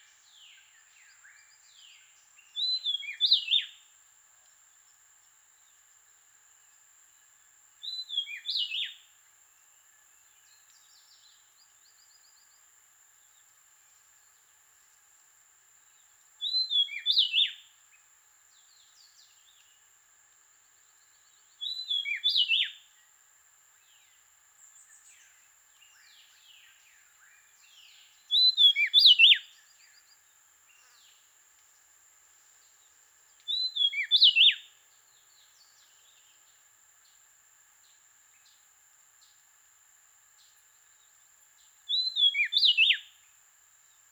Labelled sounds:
Spot-breasted Wren (Pheugopedius maculipectus)
- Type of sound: song